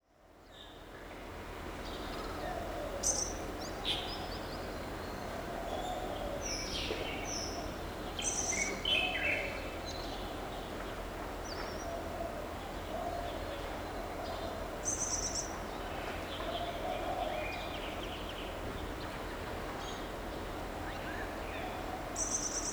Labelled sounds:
Japanese Tit (Parus minor)
- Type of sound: call
- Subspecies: minor
- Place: Tianlin Community, Shanghai, China
- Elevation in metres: 10
- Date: 2022-12-09 07:22